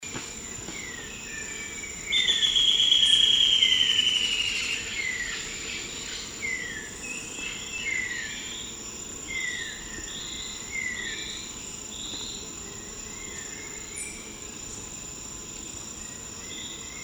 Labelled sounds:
Inambari Woodcreeper (Lepidocolaptes fatimalimae)
- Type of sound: song
- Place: Reserva Extrativista Alto Juruá. Lago Ceará, Brazil
- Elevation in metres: 240
- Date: 1999-09-22 09:50
- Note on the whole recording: terra firme forest - high up in tall tree